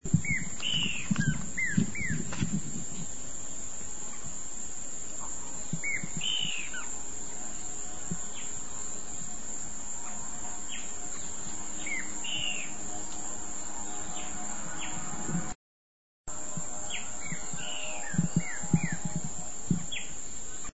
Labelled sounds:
Riparian Antbird (Cercomacroides fuscicauda)
- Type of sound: song
- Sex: female, male
- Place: Hamburgo, Riberalta, Beni, Bolivia
- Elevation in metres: 125
- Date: 2000-10-08